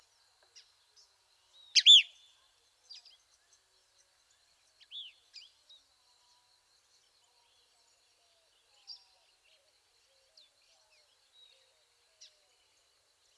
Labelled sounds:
Cassin's Kingbird (Tyrannus vociferans)
- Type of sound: call
- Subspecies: vociferans
- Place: Guadalupe Hidalgo, Soledad Etla, Oaxaca, Mexico
- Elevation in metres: 1600
- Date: 2022-05-24 08:14